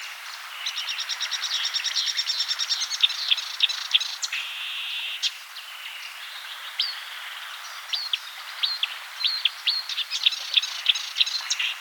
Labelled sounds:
Marsh Warbler (Acrocephalus palustris)
- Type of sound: song
- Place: Nemunas Delta area, Lithuania
- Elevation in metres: 0
- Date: 2015-05-20 01:35
- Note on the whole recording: singing male at night, long recording (8:30 min), second male in background